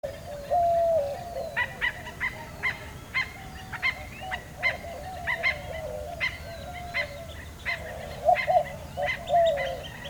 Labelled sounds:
Black-necked Stilt (Himantopus mexicanus)
- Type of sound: call
- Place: Chomes, Puntarenas, Costa Rica
- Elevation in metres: 0
- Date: 2017-01-24 06:00